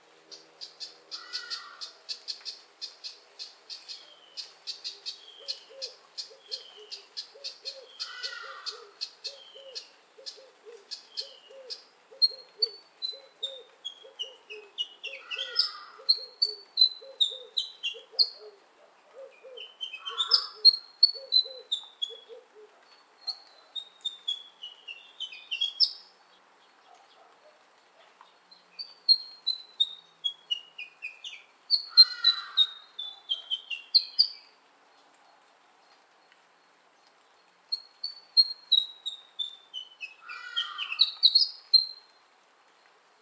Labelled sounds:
Olive Sunbird (Cyanomitra olivacea)
- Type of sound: call, song
- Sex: male
- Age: adult
- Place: Durban Metro (near Hillcrest), Durban Metro, KwaZulu-Natal, South Africa
- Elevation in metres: 650
- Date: 2022-02-01 09:30
- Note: Male Olive Sunbird calling its single note advertising call at the beginning of this sound clip and then singing its beautiful song from about halfway through